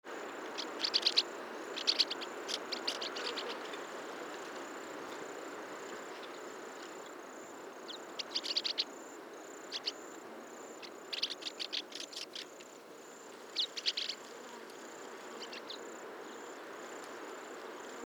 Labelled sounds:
Tree Martin (Petrochelidon nigricans)
- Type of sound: Call
- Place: Melaleuca, Southwest NP Tas, Australia
- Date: 2012-01-03 13:55
- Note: Calls from birds at nest